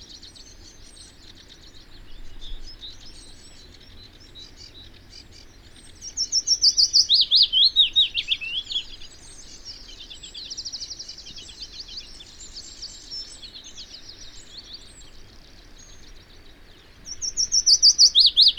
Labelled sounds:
Willow Warbler (Phylloscopus trochilus)
- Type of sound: song